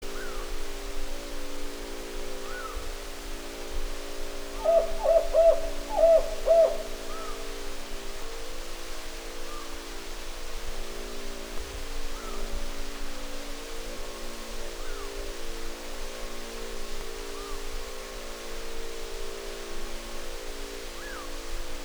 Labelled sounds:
Fulvous Owl (Strix fulvescens)
- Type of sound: Song
- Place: Fuentes Georginas, Zunil, Guatemala
- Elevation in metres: 2500
- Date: 1991-04-10 20:45
- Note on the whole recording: Calling from steep forest-covered cliffs above the hot springs